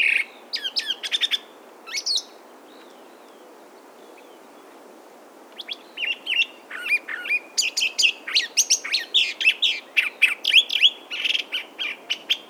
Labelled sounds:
Curve-billed Thrasher (Toxostoma curvirostre)
- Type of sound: song